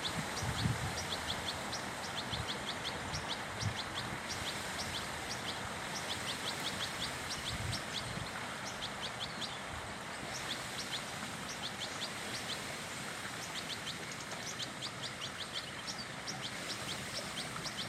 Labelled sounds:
European Goldfinch (Carduelis carduelis)
- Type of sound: call